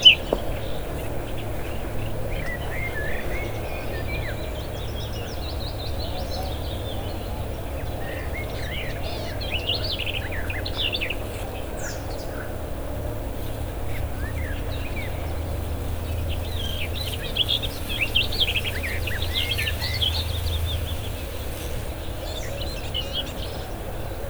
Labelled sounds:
Garden Warbler (Sylvia borin)
- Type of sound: song